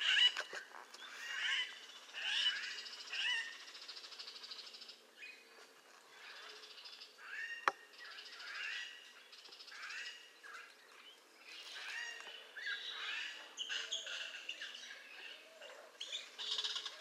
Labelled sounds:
Mexican Cacique (Cassiculus melanicterus)
- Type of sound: call